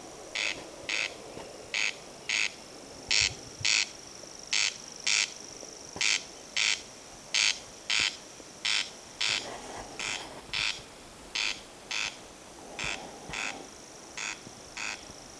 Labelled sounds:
Corn Crake (Crex crex)
- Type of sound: song
- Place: Skäggheden, Falun Municipality, Dalarnas län, Sweden
- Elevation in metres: 160
- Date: 2020-06-07 23:00
- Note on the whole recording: HP 200 Hz 12 dB/oct. clear sky, calm evening. salix shrub. and high herbs